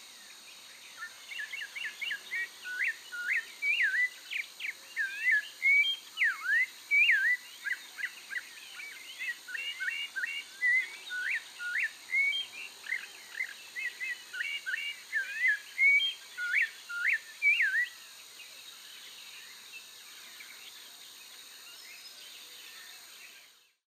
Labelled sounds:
Clay-colored Thrush (Turdus grayi)
- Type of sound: song